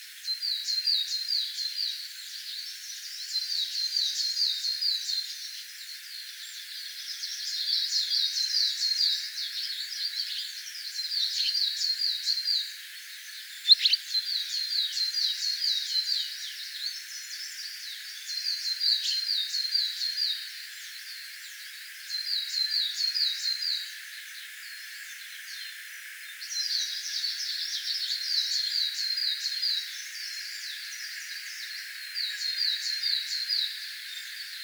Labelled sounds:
Great Tit (Parus major)
- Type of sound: song
- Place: Baikal Ringing Station, Tankhoy, Irkutsk, Russian Federation
- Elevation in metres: 440
- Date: 2018-06-01 05:19